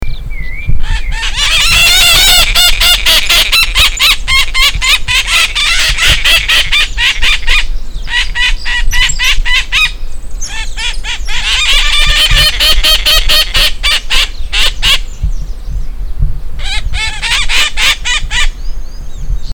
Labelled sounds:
White-eyed Parakeet (Psittacara leucophthalmus)
- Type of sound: song
- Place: Três Lagoas, Mato Grosso do Sul, Brazil
- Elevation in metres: 320
- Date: 2012-11-25 06:30
- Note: Casa da Floresta - FNJV 29684